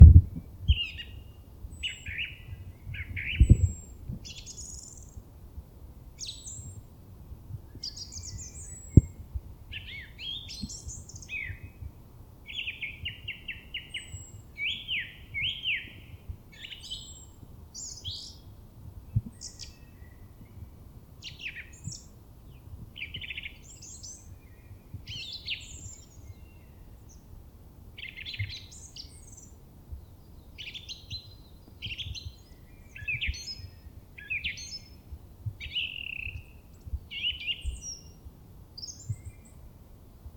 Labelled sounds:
Song Thrush (Turdus philomelos)
- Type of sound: song
- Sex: male
- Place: Bergen, Bergen, Vestland, Norway
- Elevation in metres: 20
- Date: 2021-05-07 07:00